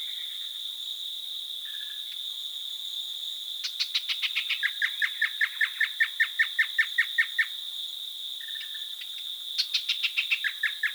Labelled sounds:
Chattering Gnatwren (Ramphocaenus sticturus)